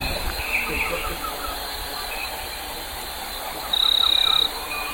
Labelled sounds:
Orange-breasted Trogon (Harpactes oreskios)
- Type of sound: song
- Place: Bakalalan, Sarawak, Borneo, Malaysia
- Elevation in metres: 1200
- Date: 2014-11-04 09:30